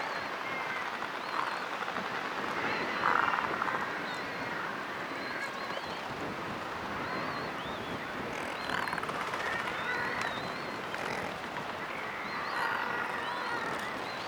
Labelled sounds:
Razorbill (Alca torda)